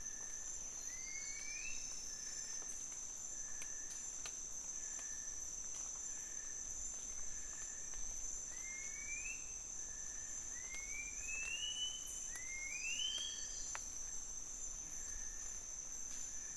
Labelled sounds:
White-tailed Ant Thrush (Neocossyphus poensis)
- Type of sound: song
- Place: Nki National Park near Ikwa bai, Cameroon
- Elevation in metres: 600
- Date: 2024-03-20 17:00